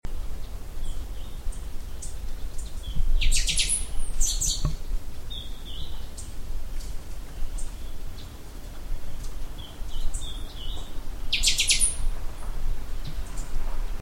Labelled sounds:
Buffy-fronted Seedeater (Sporophila frontalis)
- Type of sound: song
- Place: Morro da Turquia, Pomerode, Santa Catarina, Brazil
- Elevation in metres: 400
- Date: 2008-07-26